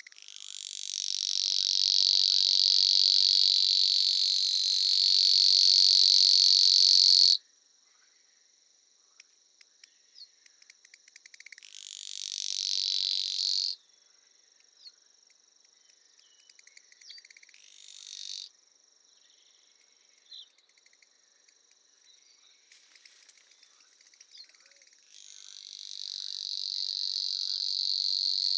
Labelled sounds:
Savi's Warbler (Locustella luscinioides)